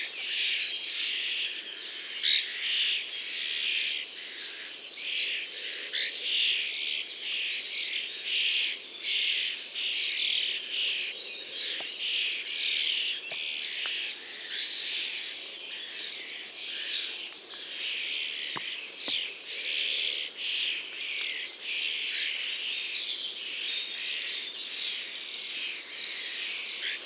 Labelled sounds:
Common Starling (Sturnus vulgaris)
- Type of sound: call